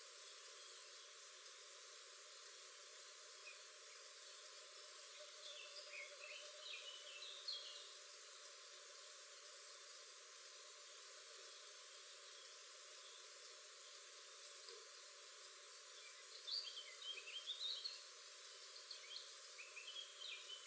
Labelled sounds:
Eurasian Blackcap (Sylvia atricapilla)
- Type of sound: song